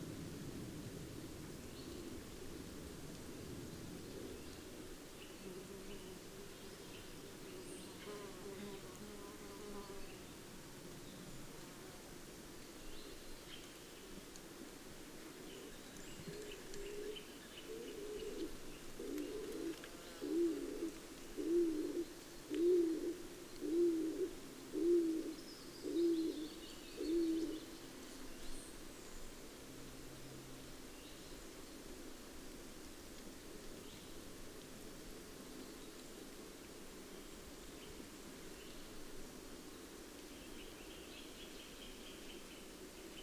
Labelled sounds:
Stock Dove (Columba oenas)
- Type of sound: song